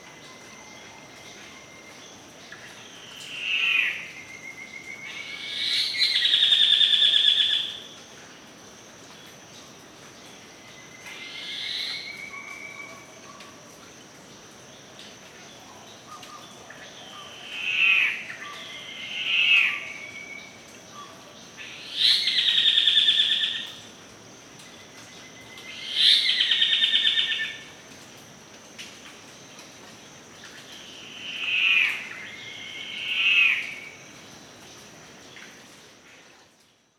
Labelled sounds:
Shining Flycatcher (Myiagra alecto)